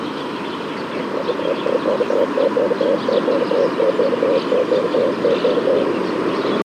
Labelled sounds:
Red Collared Dove (Streptopelia tranquebarica)
- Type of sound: song
- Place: Jiji Wuchang Temple, Taiwan
- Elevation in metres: 240
- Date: 2020-10-21 07:30